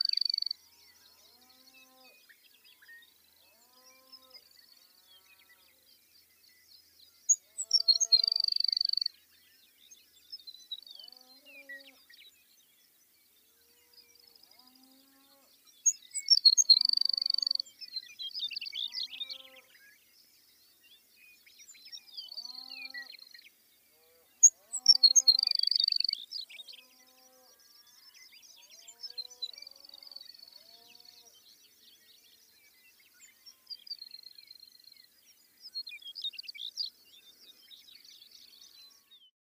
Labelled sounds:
Baird's Sparrow (Centronyx bairdii)
- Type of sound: song